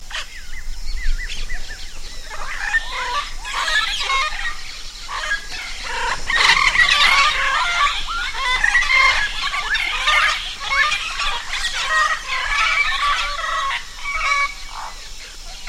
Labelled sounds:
Yellow-rumped Cacique (Cacicus cela)
- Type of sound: song
- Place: Cocha Cashu Biological Station, Manu National Park, Peru
- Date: 2004-12-01 07:00
- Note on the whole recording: 4 males, singing in front of 2 females, up in tree at colony site. Distance to observer: 7m. One of four cuts in collection